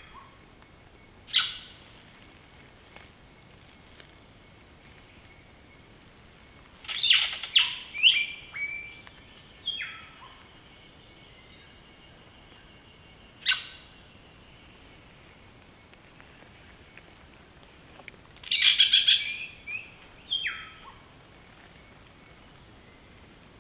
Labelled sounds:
Tooth-billed Bowerbird (Scenopoeetes dentirostris)
- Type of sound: song